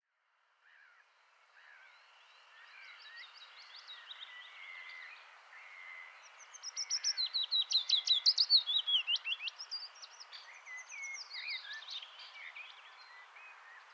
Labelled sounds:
Willow Warbler (Phylloscopus trochilus)
- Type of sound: song
- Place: Bro, Upplands-Bro Municipality, Stockholms län, Sweden
- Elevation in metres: 10
- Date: 2022-05-09 19:00